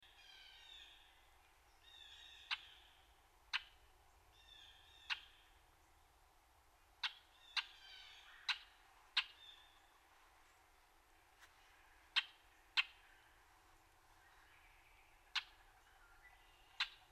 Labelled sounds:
Rusty Blackbird (Euphagus carolinus)
- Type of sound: call
- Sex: male
- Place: Pedricktown, NJ, United States
- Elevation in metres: 0
- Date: 2014-04-06 09:27